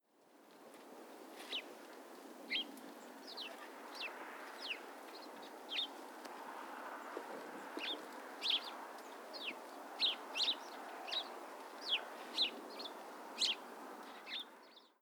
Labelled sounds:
House Sparrow (Passer domesticus)
- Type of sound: call
- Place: Tychy, Tychy, śląskie, Poland
- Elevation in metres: 260
- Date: 2019-01-06 10:30